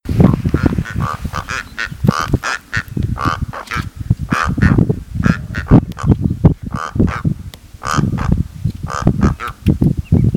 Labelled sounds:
Karoo Korhaan (Eupodotis vigorsii)
- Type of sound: song
- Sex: male
- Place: Aberdeen Plain, Western District, Eastern Cape, South Africa
- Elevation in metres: 800
- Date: 2015-07-05 10:00
- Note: Calls of male from arid karroid vegetation in response to playback